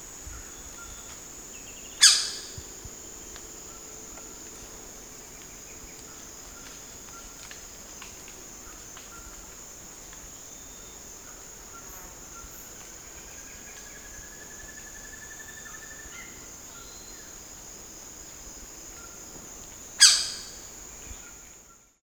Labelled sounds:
Black-necked Red Cotinga (Phoenicircus nigricollis)
- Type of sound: Call?